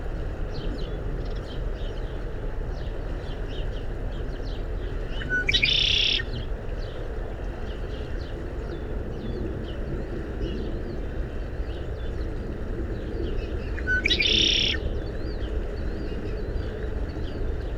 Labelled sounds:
Red-winged Blackbird (Agelaius phoeniceus)